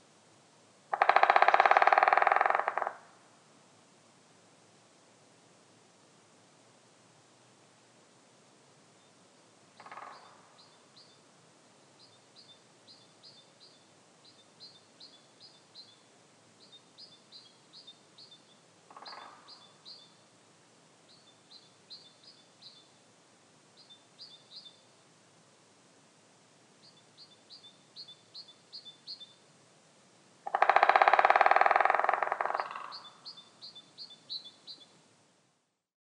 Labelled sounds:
White-backed Woodpecker (Dendrocopos leucotos)
- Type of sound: drumming